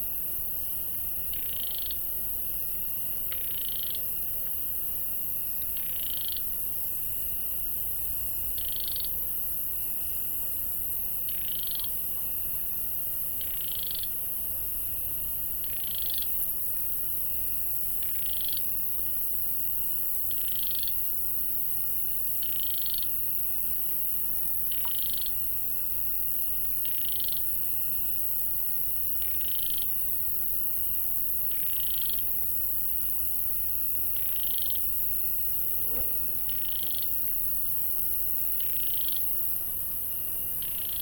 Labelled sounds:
Baillon's Crake (Zapornia pusilla)
- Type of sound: song